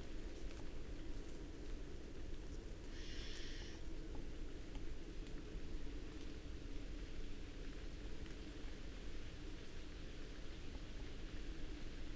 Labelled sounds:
Little Owl (Athene noctua)
- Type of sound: call